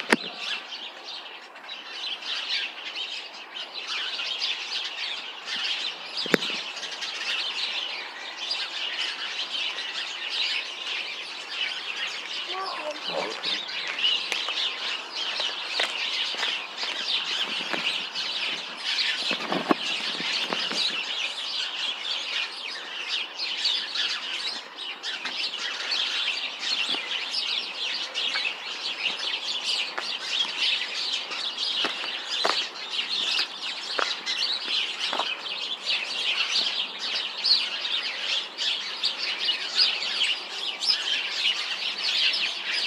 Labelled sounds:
House Sparrow (Passer domesticus)